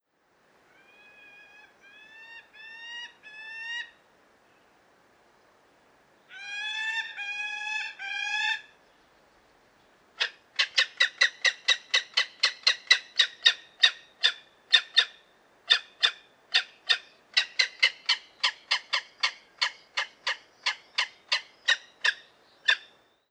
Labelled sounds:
Gyrfalcon (Falco rusticolus)
- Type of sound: call
- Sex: female, male
- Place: Lycksele Municipality, Västerbottens län, Sweden
- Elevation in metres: 220
- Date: 2022-03-14 06:00
- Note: Excerpt from an unattended recording with microphones deployed at a snowmobile trail passing close the breeding site. Male and female seen briefly after the session. Locality pinned at the regional administrative center to protect actual site